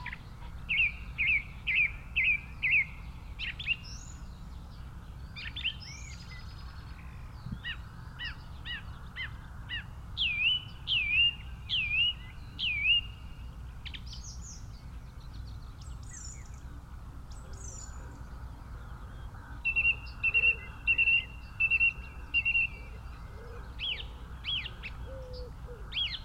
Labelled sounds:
Song Thrush (Turdus philomelos)
- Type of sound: song